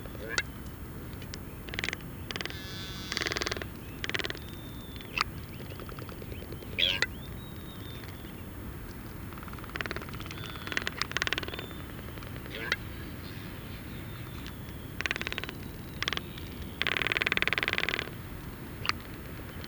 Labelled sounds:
Black-footed Albatross (Phoebastria nigripes)
- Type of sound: call